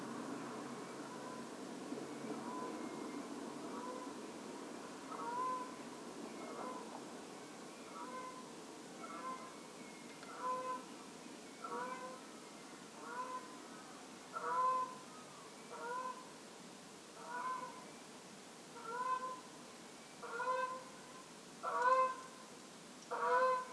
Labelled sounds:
Canada Goose (Branta canadensis)
- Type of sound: call, flight call, nocturnal flight call
- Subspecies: canadensis
- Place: Knott End-on-Sea, Fylde, Lancashire, England, United Kingdom
- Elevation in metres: 0
- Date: 2021-04-01 20:29